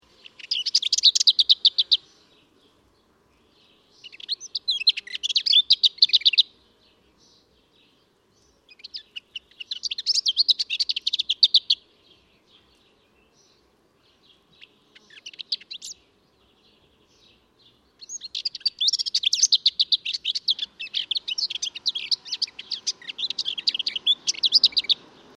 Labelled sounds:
Lesser Whitethroat (Curruca curruca)
- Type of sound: song
- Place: Bialowieza, Poland
- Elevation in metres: 170
- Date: 2012-05-18 00:00